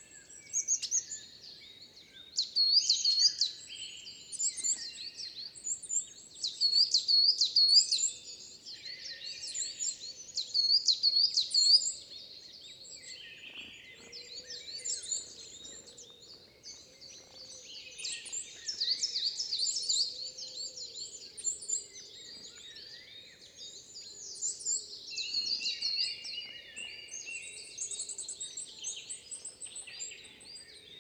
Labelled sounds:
Coal Tit (Periparus ater)
- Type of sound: song